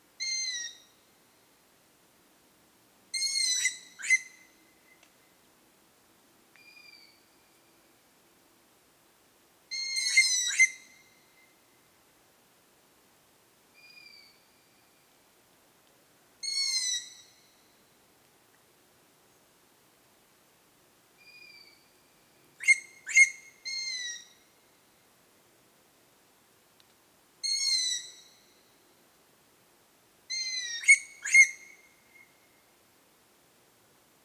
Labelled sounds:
Long-eared Owl (Asio otus)